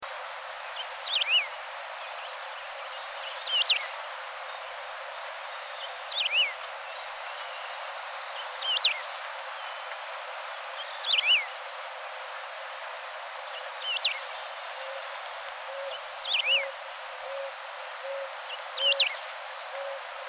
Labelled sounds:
Wedge-tailed Grass Finch (Emberizoides herbicola)
- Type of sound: song
- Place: Canaã dos Carajás, Canaã dos Carajás, Pará, Brazil
- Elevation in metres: 240
- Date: 2015-02-01 08:00